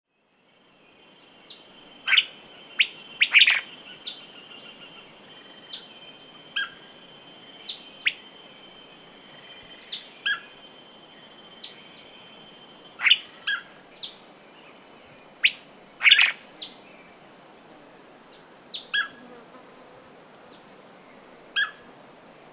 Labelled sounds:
Olivaceous Elaenia (Elaenia mesoleuca)
- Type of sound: chamado
- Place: Pindobas IV, Conceicao do Castelo-ES, Espírito Santo, Brazil
- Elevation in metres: 1060
- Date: 2017-10-19 07:55
- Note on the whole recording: habitat:Mata Atlântica; recorder:Sony PCM-M10; microphone:Sennheiser ME-066; volume setting:5.; weather:Ensolarado